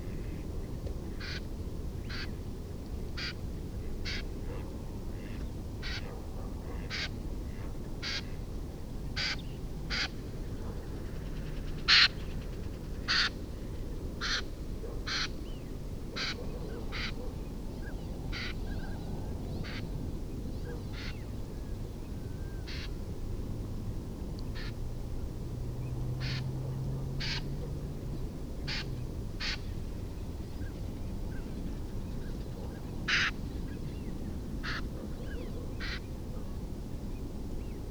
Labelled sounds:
Common Snipe (Gallinago gallinago)
- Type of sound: flight call